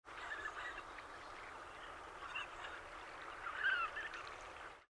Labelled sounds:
Canvasback (Aythya valisineria)
- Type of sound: call
- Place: Taylor's Refuge, Cinnaminson, NJ, United States
- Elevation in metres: 0
- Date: 2014-03-08 08:47